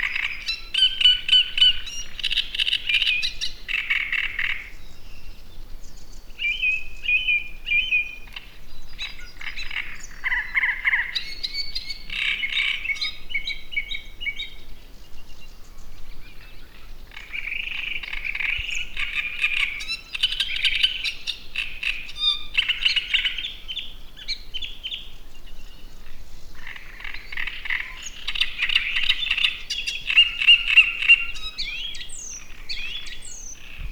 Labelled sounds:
Great Reed Warbler (Acrocephalus arundinaceus)
- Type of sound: song